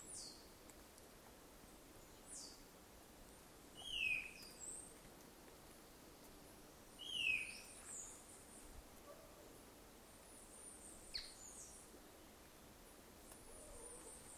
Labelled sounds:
Ocellated Tapaculo (Acropternis orthonyx)
- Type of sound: song